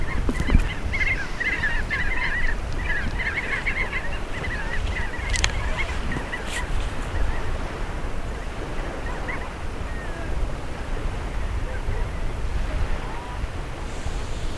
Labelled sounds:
Crab-plover (Dromas ardeola)
- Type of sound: flight call
- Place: Nosy Ve, Madagascar
- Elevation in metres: 0
- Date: 2013-11-19 07:30
- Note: 30+ flushed from beach